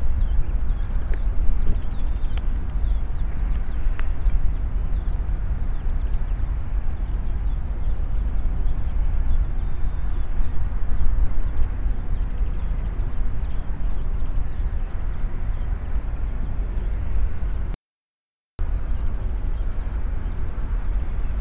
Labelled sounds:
Common Linnet (Linaria cannabina)
- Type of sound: flight call